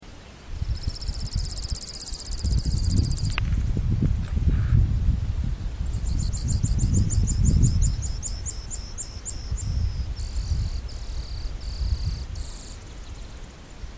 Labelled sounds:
Grassland Yellow Finch (Sicalis luteola)
- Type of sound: song
- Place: Banhado do Maçarico region, Rio Grande, Rio Grande do Sul, Brazil
- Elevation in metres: 8
- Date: 2011-10-06 09:00